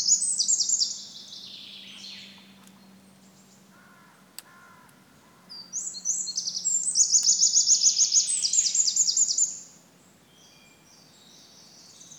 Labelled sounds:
Eurasian Wren (Troglodytes troglodytes)
- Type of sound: song